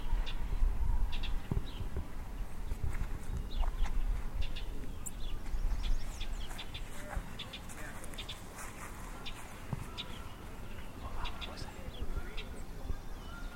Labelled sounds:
Orchard Oriole (Icterus spurius)
- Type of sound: call
- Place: Croton Point Park, Croton-on-Hudson, Westchester County, New York, United States
- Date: 2014-05-03 09:50